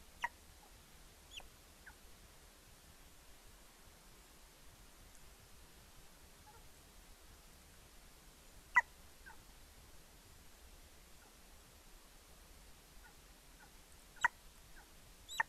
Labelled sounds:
Golden Eagle (Aquila chrysaetos)
- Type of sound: call